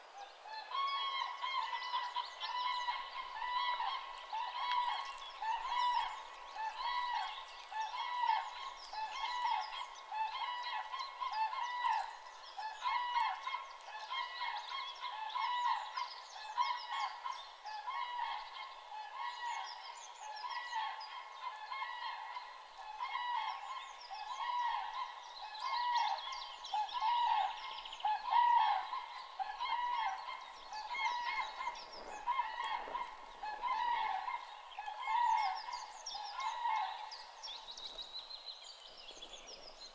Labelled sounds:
Common Crane (Grus grus)
- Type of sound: duet
- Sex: female, male
- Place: Gmina Jeziorzany (near Blizocin), Lubartów County, Lublin Voivodeship, Poland
- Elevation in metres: 130
- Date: 2022-04-22 07:30
- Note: automatic record SM4, wet area, very long call